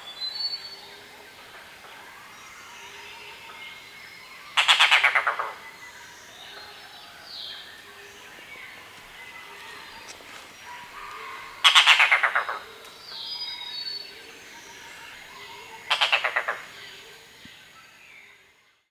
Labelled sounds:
Red-bearded Bee-eater (Nyctyornis amictus)
- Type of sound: song